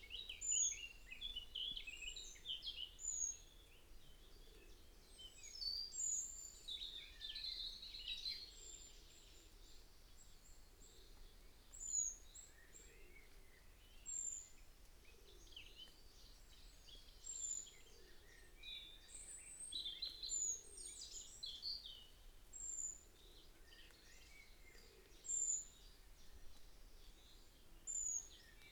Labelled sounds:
Eurasian Treecreeper (Certhia familiaris)
- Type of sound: call